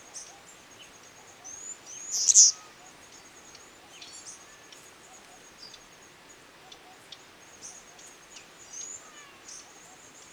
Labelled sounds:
Black-winged Red Bishop (Euplectes hordeaceus)